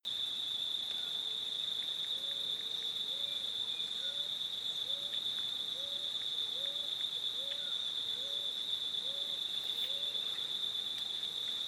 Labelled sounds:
Ruddy Ground Dove (Columbina talpacoti)
- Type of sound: song
- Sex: male
- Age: adult
- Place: Caturaí-Goiás Rio dos peixes, Brazil
- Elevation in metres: 700
- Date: 2023-05-09 7:12
- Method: in the hand